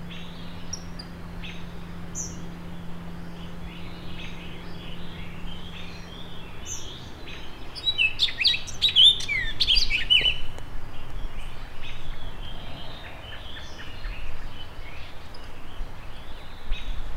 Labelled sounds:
Orchard Oriole (Icterus spurius)
- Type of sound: song